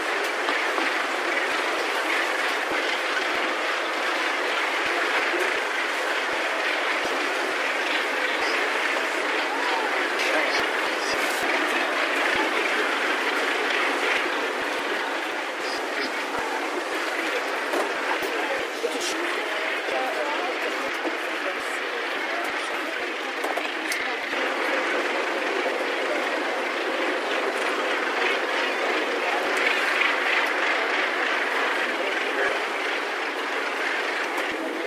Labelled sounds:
Northern Gannet (Morus bassanus)
- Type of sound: call, flight call
- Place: Camlez, Cotes-d'Armor, Brittany, France
- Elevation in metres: 20
- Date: 2014-07-22 16:00
- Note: Recording of the colony since a boat. Very bad quality!